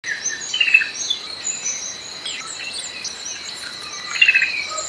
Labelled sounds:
Rusty-fronted Tody-Flycatcher (Poecilotriccus latirostris)
- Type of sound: song
- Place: Nerópolis, Goiás-Fundação Paulo de Tarso, Brazil
- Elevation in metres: 850
- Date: 2018-01-11 05:44